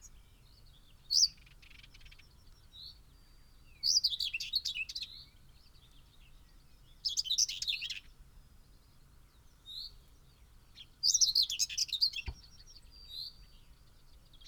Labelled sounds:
Common Whitethroat (Curruca communis)
- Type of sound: song